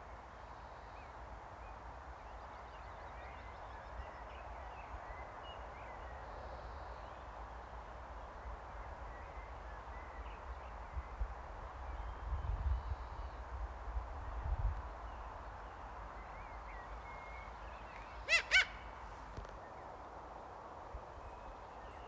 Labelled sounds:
Eurasian Eagle-Owl (Bubo bubo)
- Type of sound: alarm call